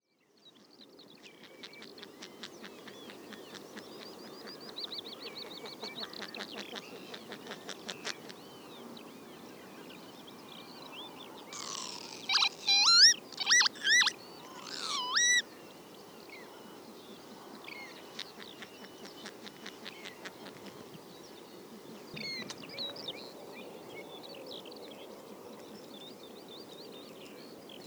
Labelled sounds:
Northern Lapwing (Vanellus vanellus)
- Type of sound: song
- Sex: male
- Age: adult
- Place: Daviaud, Marais Neuf, lim010, France
- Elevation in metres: 0
- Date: 2023-04-24 08:32
- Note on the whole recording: With the sound of the wings